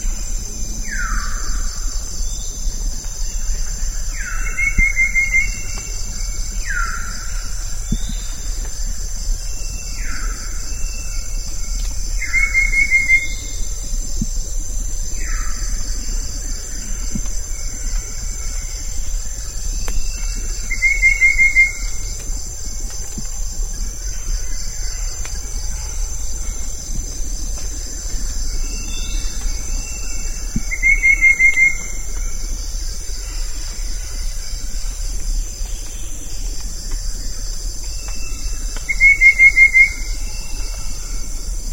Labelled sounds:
Rufous-fronted Babbler (Cyanoderma rufifrons)
- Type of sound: song